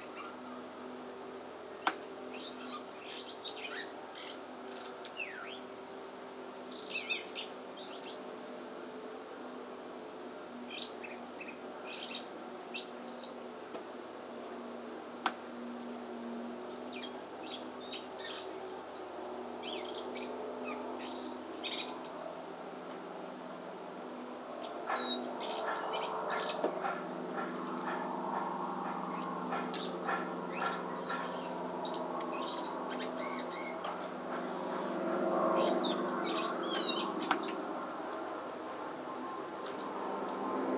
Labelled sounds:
Common Redstart (Phoenicurus phoenicurus)
- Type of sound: song